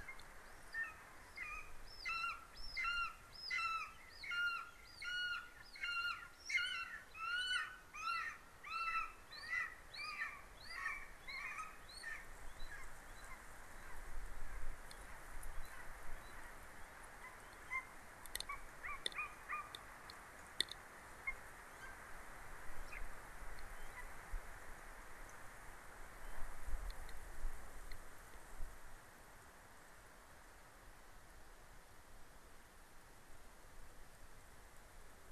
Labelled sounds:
Golden Eagle (Aquila chrysaetos)